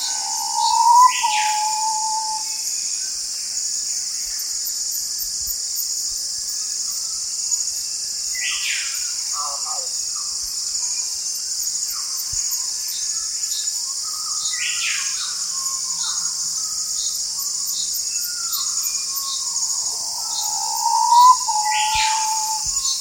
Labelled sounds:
Papuan Pitta (Erythropitta macklotii)
- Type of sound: song